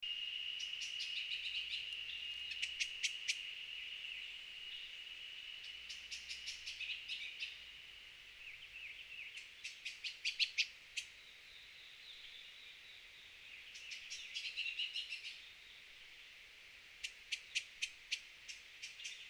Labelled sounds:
Red-crowned Ant Tanager (Habia rubica)
- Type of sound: call
- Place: Tijuca National Park, Rio de Janeiro, RJ, Brazil
- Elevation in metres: 600
- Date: 2019-10-12 09:01